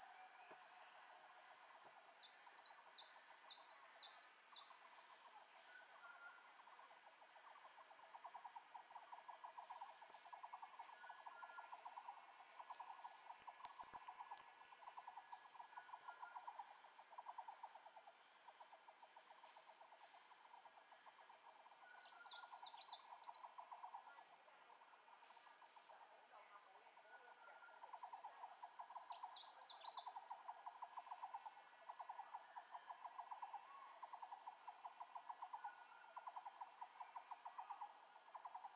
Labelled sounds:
Chestnut-crowned Warbler (Phylloscopus castaniceps)
- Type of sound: alarm call
- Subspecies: sinensis
- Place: 圣堂山风景区(SenTongSan Senic Area), Laibin, Guangxi, China
- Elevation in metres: 1700
- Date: 2022-07-27 10:36
- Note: Zoom F1 +sgh6 recorded. There has been certain ajustments and trimming to the recording , e.g. trimming some interfering songs of the leaf-warbler